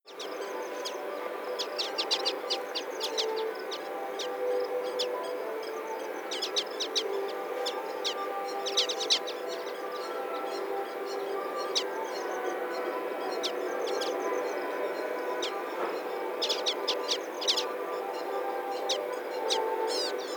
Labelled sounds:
Crimson-rumped Waxbill (Estrilda rhodopyga)
- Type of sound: call
- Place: Djibouti Region; Camp Lemonnier, 5.5 km SE Djibouti, Djibouti
- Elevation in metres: 0
- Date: 2014-05-14
- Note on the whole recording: group of about 15 birds; approached to about 5 feet towards the end where 6 birds in 3 distinct pairs remained; anthems playing at Camp Lemonnier in the background, accompanied by distortion from nearby waste treatment plant Field Number: DJ2014 JRS 33